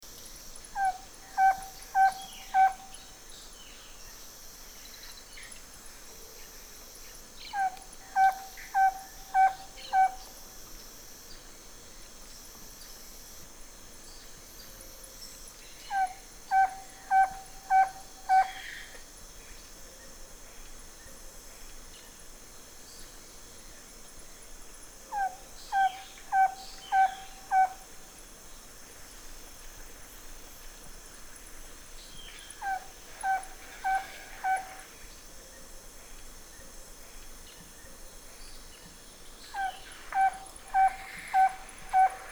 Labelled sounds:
White-lored Antpitta (Hylopezus fulviventris)
- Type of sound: song
- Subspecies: fulviventris
- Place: El Para, east of Archidona, Napo, Ecuador
- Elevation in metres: 750
- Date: 2011-01-14 11:00